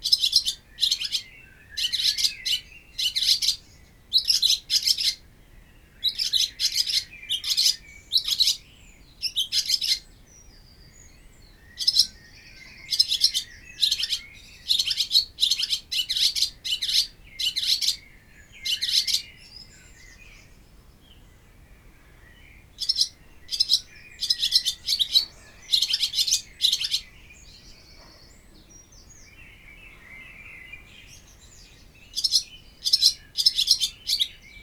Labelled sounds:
Barn Swallow (Hirundo rustica)
- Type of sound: song